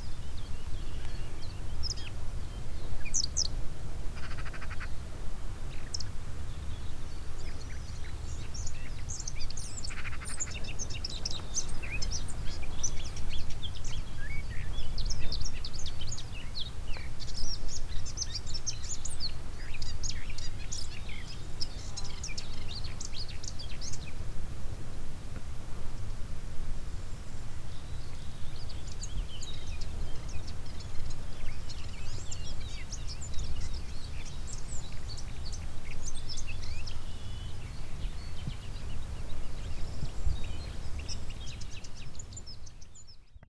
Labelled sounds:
Eurasian Blackcap (Sylvia atricapilla)
- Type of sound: song